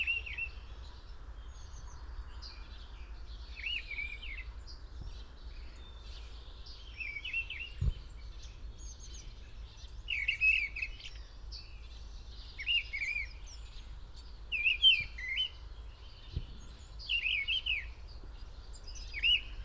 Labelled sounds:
Mistle Thrush (Turdus viscivorus)
- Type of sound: song
- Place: Ryedale District (near West Lutton), North Yorkshire, England, United Kingdom
- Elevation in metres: 110
- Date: 2018-02-18 07:48
- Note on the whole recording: Mistle thrush song ... not filtered ... parabolic ... background noise